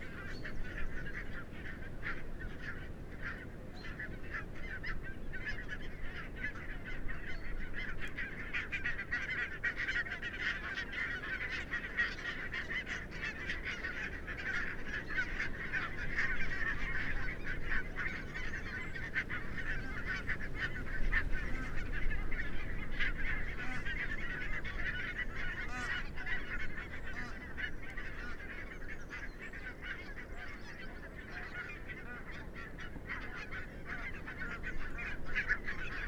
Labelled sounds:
Barnacle Goose (Branta leucopsis)